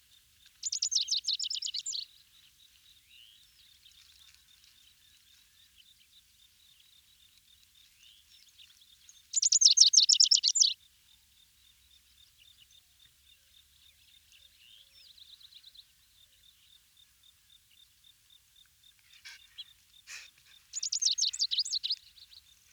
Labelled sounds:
Rufous-crowned Sparrow (Aimophila ruficeps)
- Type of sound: song
- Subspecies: australis
- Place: San Augustin Etla, camino al bosque, Mexico
- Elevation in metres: 1900
- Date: 2022-06-30 08:52